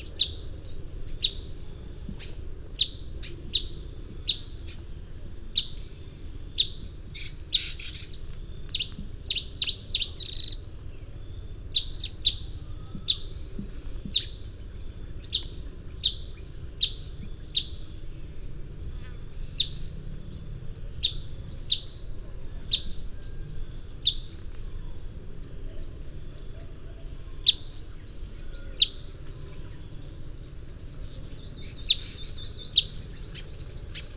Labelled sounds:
Rufescent Prinia (Prinia rufescens)
- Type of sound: call